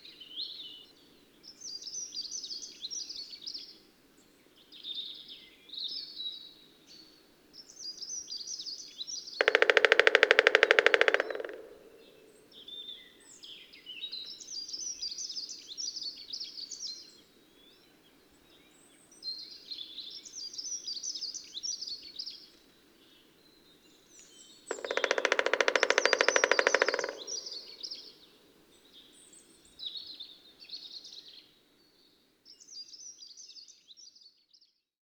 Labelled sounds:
Eurasian Three-toed Woodpecker (Picoides tridactylus)
- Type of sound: drumming